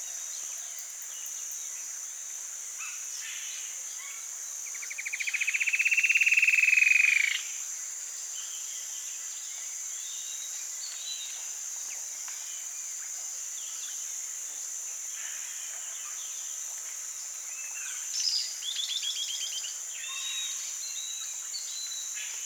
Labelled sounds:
Leaden Antwren (Myrmotherula assimilis)
- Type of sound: song